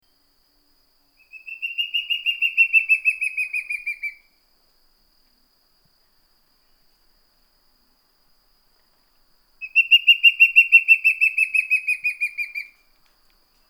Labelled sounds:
Western Fire-eye (Pyriglena maura)
- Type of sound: song
- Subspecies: castanoptera
- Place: Santa Cecilia track, above Paquisha, Zamora-Chinchipe, Ecuador
- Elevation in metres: 1770
- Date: 2011-08-08 09:20
- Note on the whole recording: natural vocalization; song from a pair of birds. The target bird for most of the recording was the female of the pair